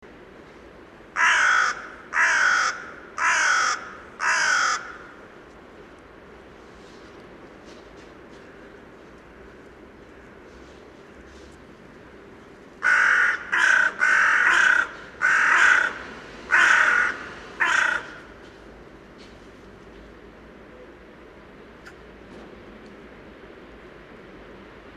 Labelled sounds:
Carrion Crow (Corvus corone)
- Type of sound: call
- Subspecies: corone
- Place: Mannheim, Baden Württemberg, Germany
- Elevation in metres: 97
- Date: 2010-01-25
- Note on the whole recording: two birds calling from their nighttime roost